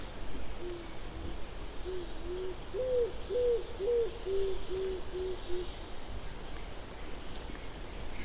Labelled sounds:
Western Bronze-naped Pigeon (Columba iriditorques)
- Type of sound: song
- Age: adult
- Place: Kinkiizi (near Buhoma), Wilaya ya Kanungu, Mkoa wa Magharibi, Uganda
- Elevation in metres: 1600
- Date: 2005-11-02 14:30
- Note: No modification. The bird was sitting high in a tree of the rainforest. No exact coordinates